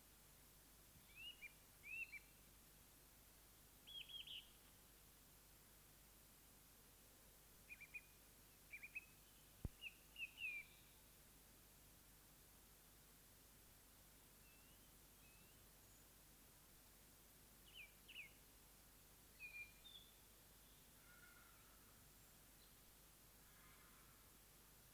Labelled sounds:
Song Thrush (Turdus philomelos)
- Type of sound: song